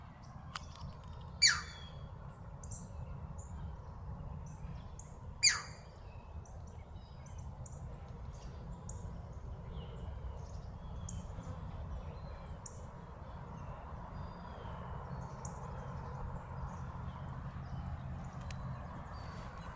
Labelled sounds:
Green Heron (Butorides virescens)
- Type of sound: call
- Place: Hyland Lake Park Reserve - Recreation Area (near Bloomington), Hennepin County, Minnesota, United States
- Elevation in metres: 260
- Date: 2020-07-01 08:30